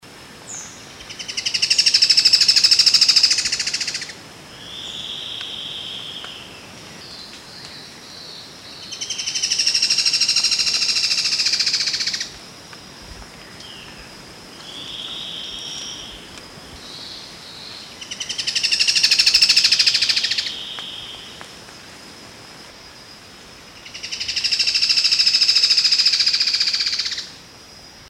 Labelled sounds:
Alagoas Foliage-gleaner (Philydor novaesi)
- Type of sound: song
- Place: RPPN Frei Caneca, Jaqueira, Pernambuco, Brazil
- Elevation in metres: 700
- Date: 2003-02-15 00:00
- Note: time unknown